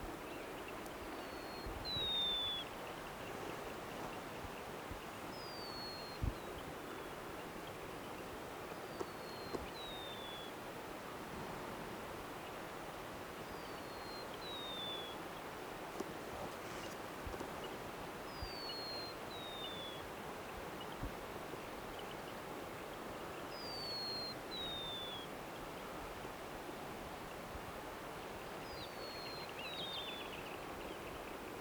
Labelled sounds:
Buff-breasted Mountain Tanager (Dubusia taeniata)
- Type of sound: song
- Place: Fómeque, Cundinamarca - Valle del Frailejón - PNN Chingaza, Colombia
- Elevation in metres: 3200
- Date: 2016-04-13 08:00